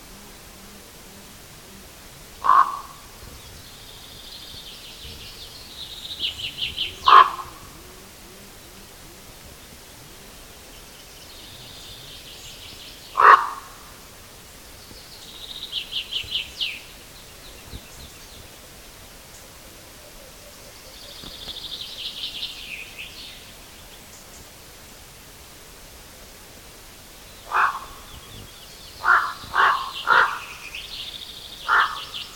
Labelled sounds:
Northern Raven (Corvus corax)
- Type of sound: call